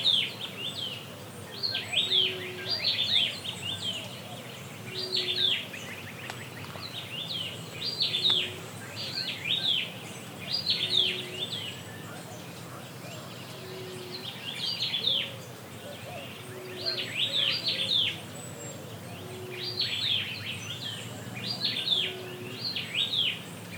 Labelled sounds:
Puerto Rican Vireo (Vireo latimeri)
- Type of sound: song